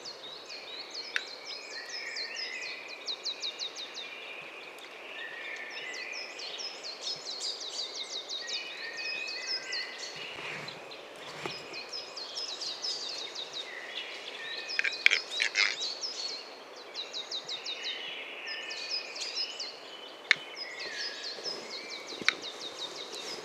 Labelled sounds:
Western Capercaillie (Tetrao urogallus)
- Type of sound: song
- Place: Grande-Rivière Château, Jura, Bourgogne-Franche-Comté, France
- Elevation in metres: 1100
- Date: 2021-04-14 06:30